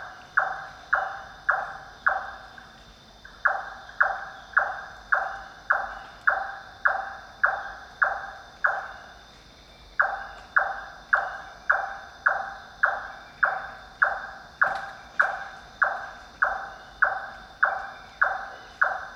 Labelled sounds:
Large-tailed Nightjar (Caprimulgus macrurus)
- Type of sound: song